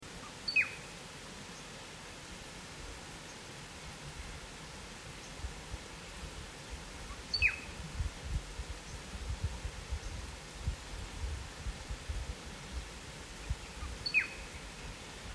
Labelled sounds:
Buff-sided Robin (Poecilodryas cerviniventris)
- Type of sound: call
- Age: adult
- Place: Timber Creek, Victoria Daly Region, Northern Territory, Australia
- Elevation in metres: 30
- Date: 2023-07-01 08:00
- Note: A bird calling in the caravan park